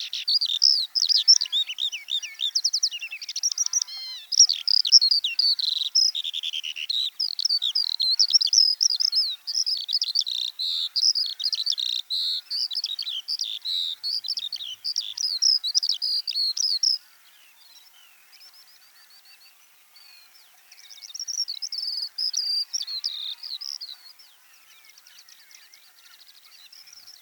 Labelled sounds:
Eurasian Skylark (Alauda arvensis)
- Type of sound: song